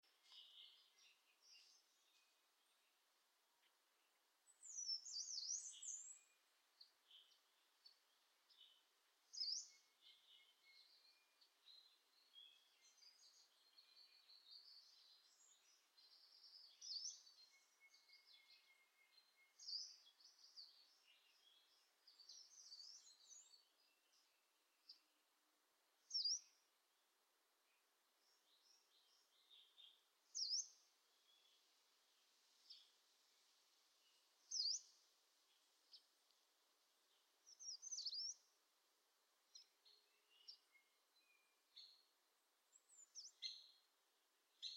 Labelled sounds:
Yellow-browed Warbler (Phylloscopus inornatus)
- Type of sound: call, song
- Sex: male
- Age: adult
- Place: Yexie, Songjiang, Shanghai, China
- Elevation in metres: 0
- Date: 2020-04-12 07:07